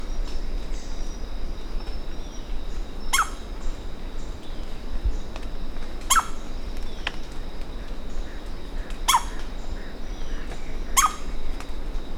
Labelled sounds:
Stresemann's Bristlefront (Merulaxis stresemanni)
- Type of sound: call
- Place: Macarani, Bahia, Brazil
- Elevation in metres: 320
- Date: 2016-09-27 17:00